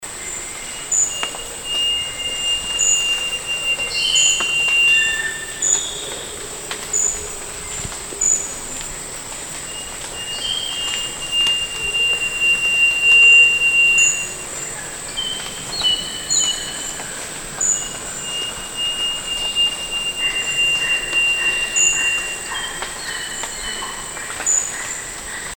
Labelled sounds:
Blue Jewel-babbler (Ptilorrhoa caerulescens)
- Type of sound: song
- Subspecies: nigricrissus
- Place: Kiunga-Tabubil road, km 17, Western Province, Papua New Guinea
- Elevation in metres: 50
- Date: 2007-06-13 10:23